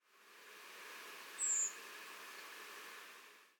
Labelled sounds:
Redwing (Turdus iliacus)
- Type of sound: nocturnal flight call
- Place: Bardanac (near Pessac), Gironde, Nouvelle-Aquitaine, France
- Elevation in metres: 30
- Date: 2021-12-17 01:30